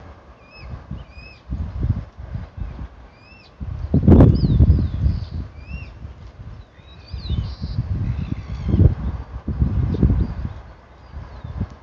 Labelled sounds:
Red-gartered Coot (Fulica armillata)
- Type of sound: call
- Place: El Tabo, San Antonio, Valparaíso, Chile
- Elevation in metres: 5
- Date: 2020-11-27 13:02